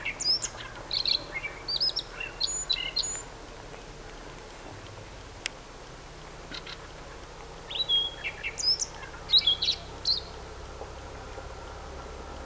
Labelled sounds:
Siberian Rubythroat (Calliope calliope)
- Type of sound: song